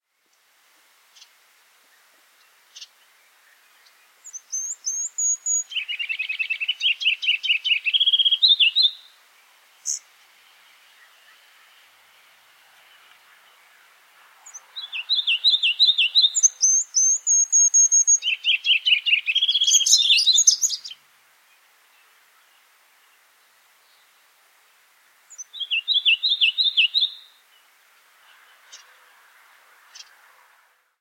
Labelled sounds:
Ruby-crowned Kinglet (Corthylio calendula)
- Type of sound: call, song
- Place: Logan, Cache County, Utah, United States
- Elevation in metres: 1400
- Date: 2014-05-21 12:11